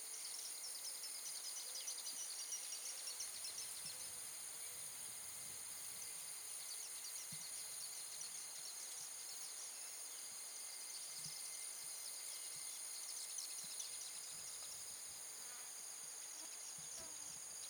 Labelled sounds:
Glossy Swiftlet (Collocalia esculenta)
- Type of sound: call